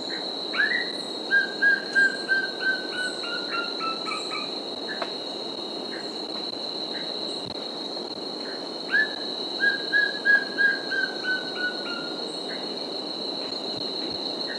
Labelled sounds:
White-streaked Antvireo (Dysithamnus leucostictus)